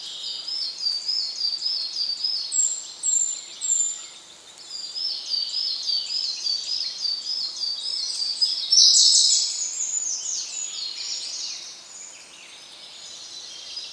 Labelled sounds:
Eurasian Treecreeper (Certhia familiaris)
- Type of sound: call
- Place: Slyudyansky District, Buryatia, Russian Federation
- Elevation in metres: 500
- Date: 2019-06-20 05:00